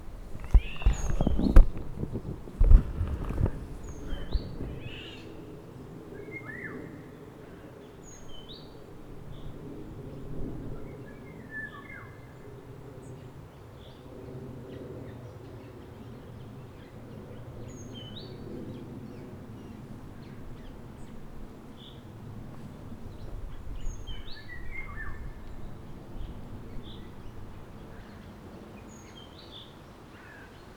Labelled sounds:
Eurasian Golden Oriole (Oriolus oriolus)
- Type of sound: alarm call, song
- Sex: male
- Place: Karlskrona, Karlskrona, Blekinge län, Sweden
- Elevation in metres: 20
- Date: 2021-05-23 10:50
- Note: High up in broadleaf trees, difficult to observe. Greenish rather than yellow. Observed in the inner archipagelago area